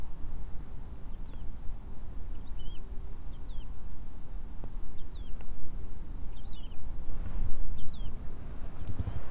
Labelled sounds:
Woodlark (Lullula arborea)
- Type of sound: flight call
- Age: adult
- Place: Great Britain (near Rushlake Green), East Sussex, England, United Kingdom
- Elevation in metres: 90
- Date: 2019-11-29 12:00
- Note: Small group of approximately 10 presumed Woodlark on stubble field in eastern High Weald, East Sussex. First spotted yesterday (28/11/19) returned today with Tascam DR-05 to record. Skylarks have been present on this field in previous winters but these birds are mostly silent - certainly none of the usual Skylark dry nasal calls. These birds are difficult to approach and fly off in bouncing flight and usually call during flight only which is often circling around take off point. Short stubby tails. Modified only with amplification in Audacity